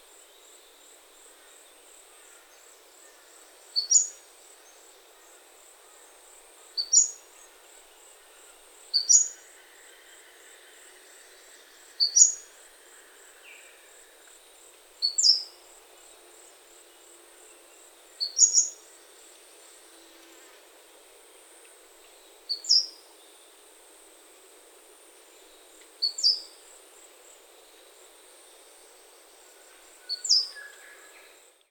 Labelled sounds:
Mistletoebird (Dicaeum hirundinaceum)